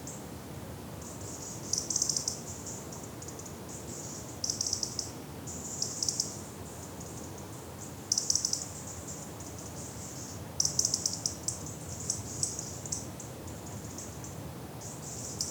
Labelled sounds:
European Robin (Erithacus rubecula)
- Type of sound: call